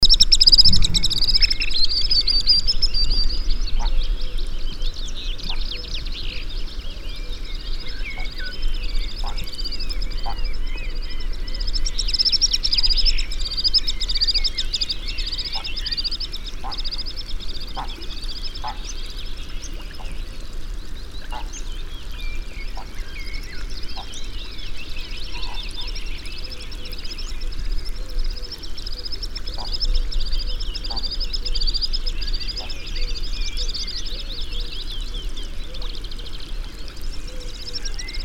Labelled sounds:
Common Sandpiper (Actitis hypoleucos)
- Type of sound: call, song
- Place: Dervaig, Argyll and Bute, Scotland, United Kingdom
- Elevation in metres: 0
- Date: 2009-04-26 07:55